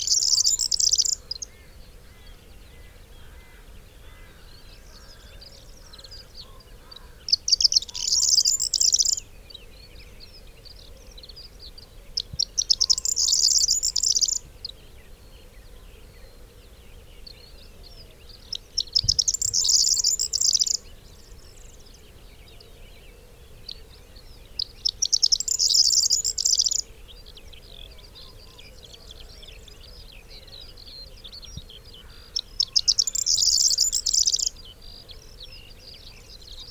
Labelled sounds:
Corn Bunting (Emberiza calandra)
- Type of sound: song